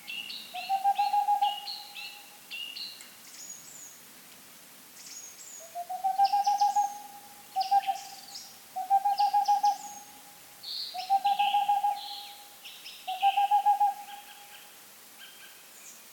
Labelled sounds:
Boreal Owl (Aegolius funereus)
- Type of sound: song